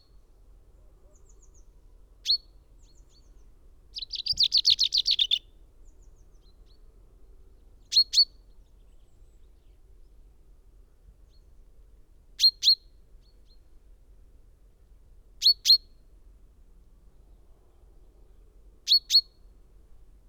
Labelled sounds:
Common Chaffinch (Fringilla coelebs)